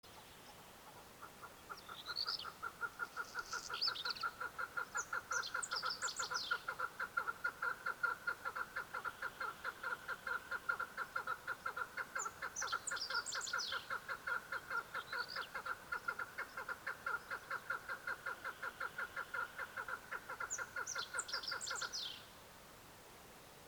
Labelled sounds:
Chukar Partridge (Alectoris chukar)
- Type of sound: song
- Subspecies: kurdestanica
- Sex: male
- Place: Lerik, Ardabil Province, Azerbaijan
- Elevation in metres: 2200
- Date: 2019-04-08 05:00